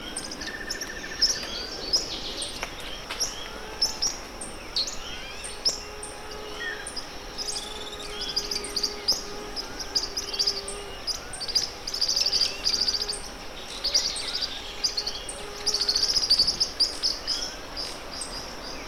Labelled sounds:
Green-rumped Parrotlet (Forpus passerinus)
- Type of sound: call
- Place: Canoabo area, Carabobo, Venezuela
- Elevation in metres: 200
- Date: 1996-07-22
- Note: ID certainty 100%. (Archiv. tape 46 side A track 22 seq. A)